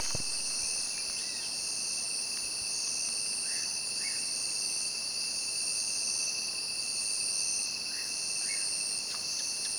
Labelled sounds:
Banda Sea Pitta (Pitta vigorsii)
- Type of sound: song
- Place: Elo village area, Sermata Island, Maluku Barat Daya, Maluku, Indonesia
- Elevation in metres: 100
- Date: 2010-11-03 19:00
- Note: Introductory note, and then 2-note song, fairly quiet recording and lots of crickets. Just after dusk